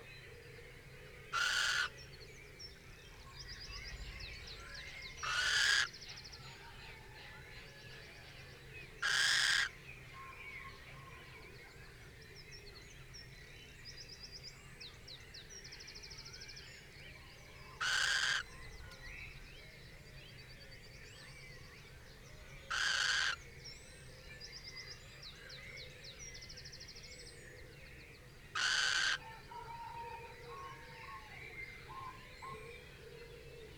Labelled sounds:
Little Owl (Athene noctua)
- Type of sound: call